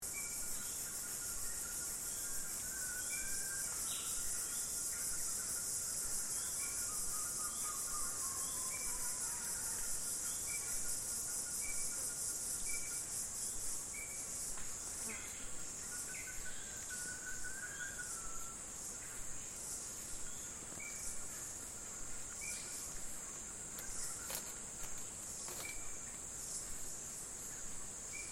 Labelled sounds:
Red-tailed Bristlebill (Bleda syndactylus)
- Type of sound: call, song
- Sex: male
- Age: adult
- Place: Mbam et Djerem National Park second camp near the saline, Djerem, Adamawa, Cameroon
- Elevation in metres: 800
- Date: 2019-03-05 15:30
- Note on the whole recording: Male heard on forest interior from understory. Recording distance was 20 meters